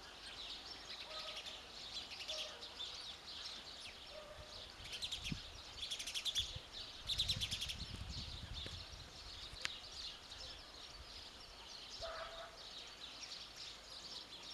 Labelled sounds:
Eurasian Tree Sparrow (Passer montanus)